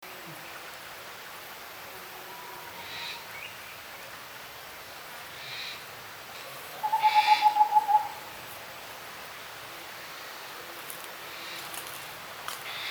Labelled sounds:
Indian Scimitar Babbler (Pomatorhinus horsfieldii)
- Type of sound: call
- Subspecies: travancoreensis
- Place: Periyar National Park, Kerala, India
- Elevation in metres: 900
- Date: 2018-02-03 09:00